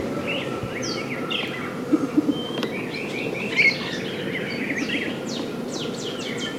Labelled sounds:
Lesson's Motmot (Momotus lessonii)
- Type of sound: call, bubble call
- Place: Canyon del Sumidero, Chiapas, Mexico
- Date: 2003-04-15 08:45
- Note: ID certainty 100%. (Archiv. tape 167 side A track 40 seq. B)